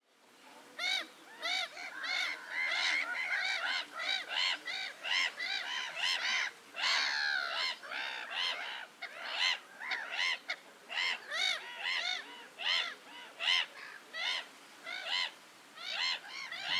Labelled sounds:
Black-headed Gull (Chroicocephalus ridibundus)
- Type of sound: alarm call, call
- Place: Nadrybie Lake after landslides in the mine called Baltic, Poland
- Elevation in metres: 170
- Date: 2023-07-18 18:30